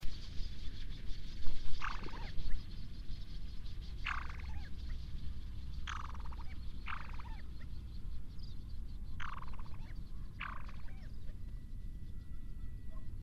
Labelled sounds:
Black-bellied Sandgrouse (Pterocles orientalis)
- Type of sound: flight call
- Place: Tindaya, Fuerteventura, Canarias, Spain
- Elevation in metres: 100
- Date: 2023-12-05 09:00